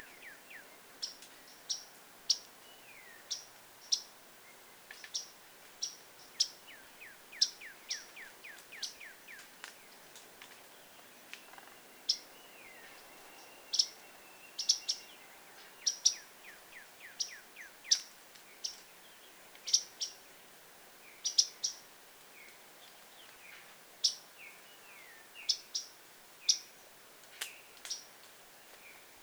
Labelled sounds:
Myrtle Warbler (Setophaga coronata)
- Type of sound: call
- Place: J.N. "Ding" Darling National Wildlife Refuge (near Sanibel), Lee County, Florida, United States
- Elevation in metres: 0
- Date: 2016-02-21 07:45